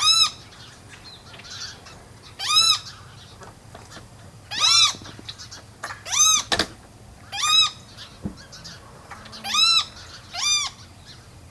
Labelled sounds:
Great Kiskadee (Pitangus sulphuratus)
- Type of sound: call